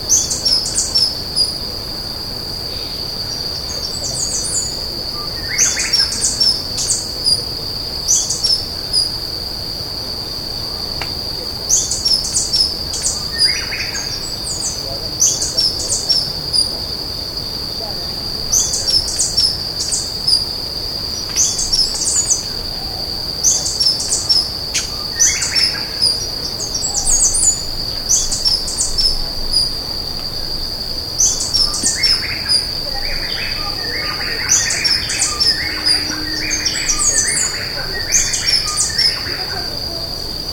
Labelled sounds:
Golden-tailed Sapphire (Chrysuronia oenone)